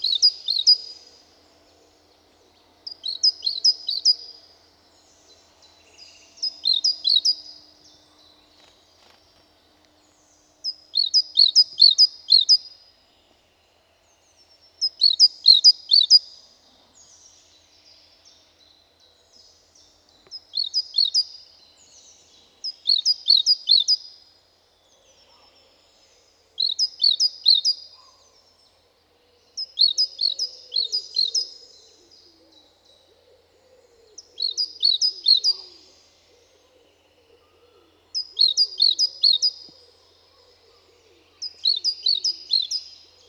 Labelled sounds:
Great Tit (Parus major)
- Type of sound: song